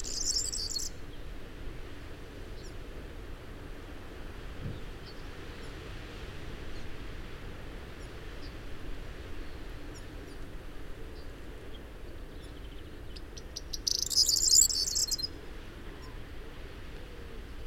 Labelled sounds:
Corn Bunting (Emberiza calandra)
- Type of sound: song